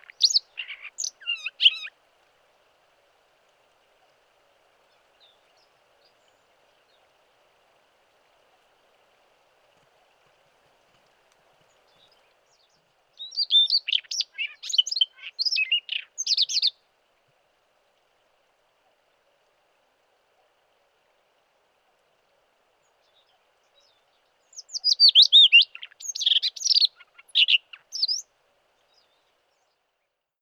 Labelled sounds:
Siberian Rubythroat (Calliope calliope)
- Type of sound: song